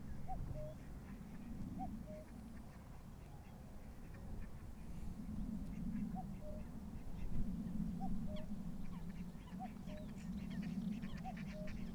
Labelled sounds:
Common Cuckoo (Cuculus canorus)
- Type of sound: song
- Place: Arrondissement Sint-Niklaas (near Kruibeke), East Flanders, Flanders, Belgium
- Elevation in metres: 0
- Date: 2024-04-13 19:30
- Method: in the hand